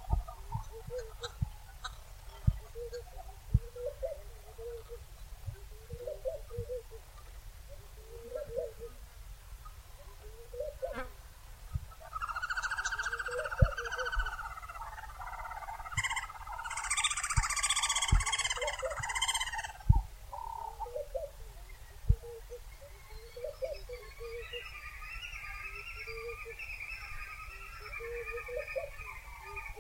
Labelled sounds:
Green Wood Hoopoe (Phoeniculus purpureus)
- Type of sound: call